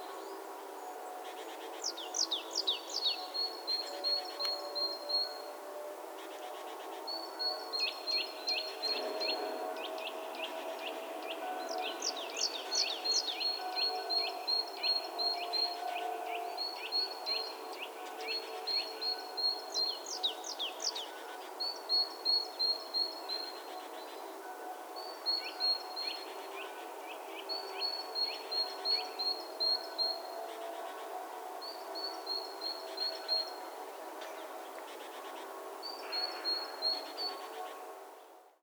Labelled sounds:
Great Tit (Parus major)
- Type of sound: song